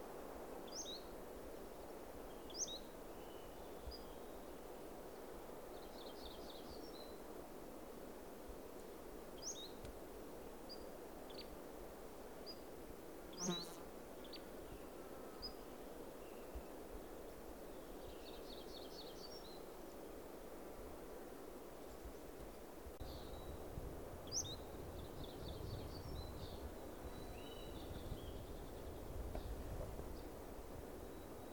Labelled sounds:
Pacific-slope Flycatcher (Empidonax difficilis)
- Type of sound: song